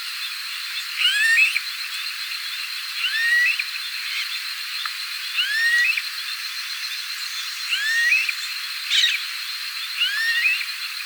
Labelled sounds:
Smooth-billed Ani (Crotophaga ani)
- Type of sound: song